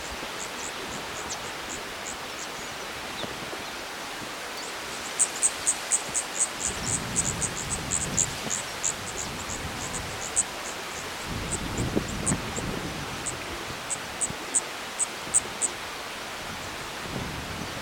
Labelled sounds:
Red-collared Widowbird (Euplectes ardens)
- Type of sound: song
- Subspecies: ardens
- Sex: male
- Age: adult
- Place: Ussoke (near Cangôma), Londuimbale, Huambo, Angola
- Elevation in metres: 1700
- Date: 2018-05-16 13:30
- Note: A melanistic male (no red collar) singing and building a nest near a small stream